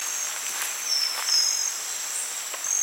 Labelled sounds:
Blue-backed Tanager (Cyanicterus cyanicterus)
- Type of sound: song
- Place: Kourou, piste de la Montagne Plomb, French Guiana
- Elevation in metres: 10
- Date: 2019-04-30 10:30
- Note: In a canopy flock